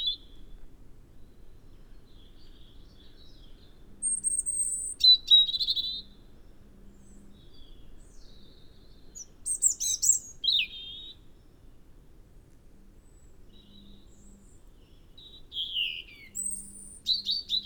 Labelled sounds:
European Robin (Erithacus rubecula)
- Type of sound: song